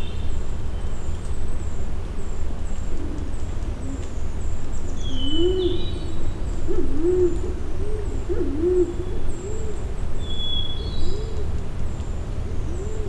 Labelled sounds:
Band-tailed Pigeon (Patagioenas fasciata)
- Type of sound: song